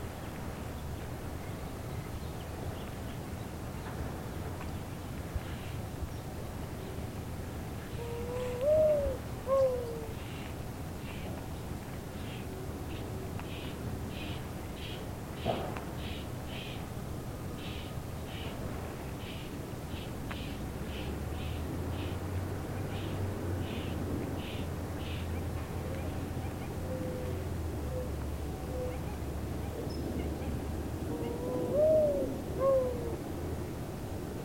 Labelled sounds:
Mourning Dove (Zenaida macroura)
- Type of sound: song